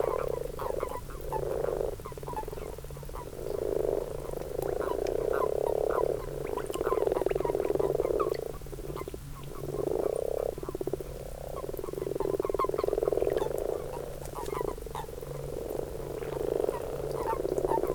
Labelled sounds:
Common Frog (Rana temporaria)
- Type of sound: advertisement call